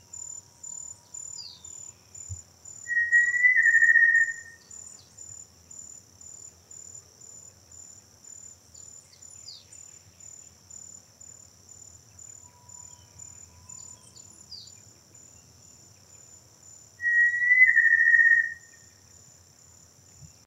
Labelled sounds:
Little Tinamou (Crypturellus soui)
- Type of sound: song